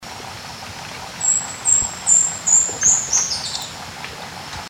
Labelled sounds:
Straight-billed Hermit (Phaethornis bourcieri)
- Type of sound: flight call
- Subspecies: bourcieri
- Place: Orellana: 'Maxus' road km 37 (27 km SSE Pompeya), Ecuador
- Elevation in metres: 250
- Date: 1994-07-11